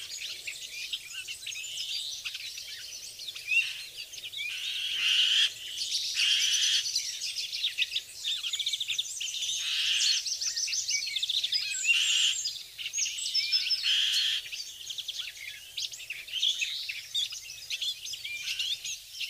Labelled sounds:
Black-winged Kite (Elanus caeruleus)